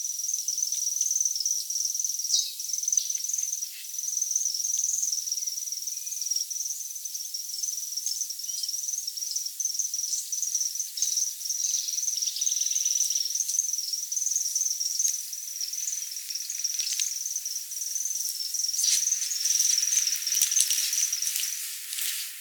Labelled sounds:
Common Grasshopper Warbler (Locustella naevia)
- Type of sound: odd song, song
- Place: Leucate, Aude, Occitanie, France
- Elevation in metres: 0
- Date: 2017-04-08 08:00